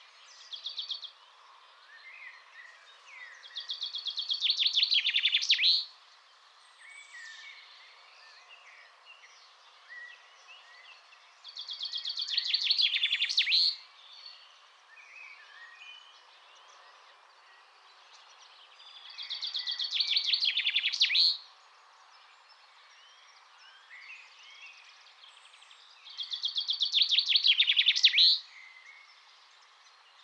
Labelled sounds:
Common Chaffinch (Fringilla coelebs)
- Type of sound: song
- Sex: male
- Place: Mézières-en-Brenne, Indre, Centre-Val de Loire, France
- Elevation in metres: 110
- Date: 2021-04-13 07:44